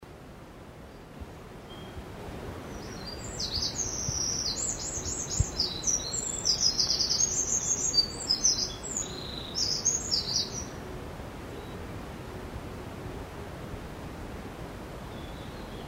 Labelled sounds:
Eurasian Wren (Troglodytes troglodytes)
- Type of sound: song
- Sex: male
- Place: Kunashir Is., Sahalinskaya oblast', Russian Federation
- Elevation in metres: 110
- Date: 2013-07-19 10:30
- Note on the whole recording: Record not edited